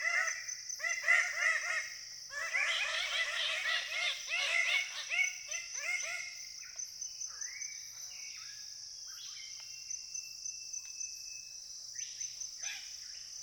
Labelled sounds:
Red Bird-of-paradise (Paradisaea rubra)
- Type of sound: song